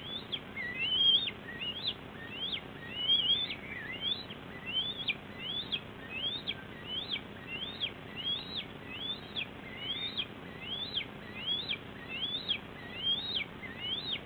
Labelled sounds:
Crested Honey Buzzard (Pernis ptilorhynchus)
- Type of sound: begging call